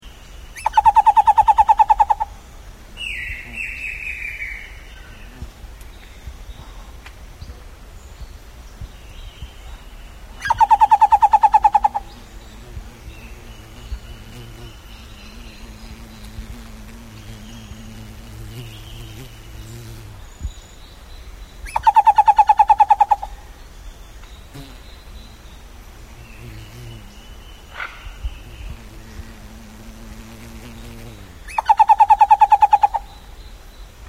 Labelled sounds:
Amazonian Antpitta (Hylopezus berlepschi)
- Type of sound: alarm call
- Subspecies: berlepschi
- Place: Andrew's Camp, Noel Kempff Mercado NP, Santa Cruz, Bolivia
- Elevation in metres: 200
- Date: 1994-03-06 9:00
- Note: After playback of song. In muddy and open forest